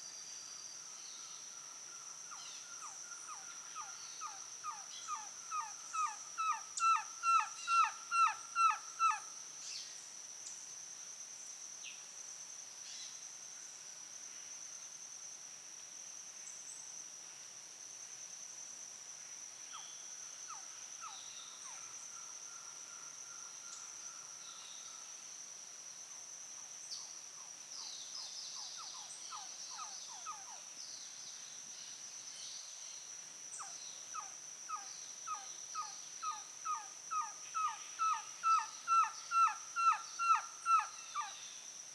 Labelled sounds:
Green-backed Trogon (Trogon viridis)
- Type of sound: song